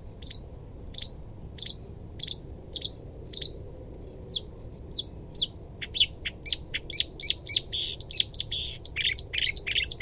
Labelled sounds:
Marsh Warbler (Acrocephalus palustris)
- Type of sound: song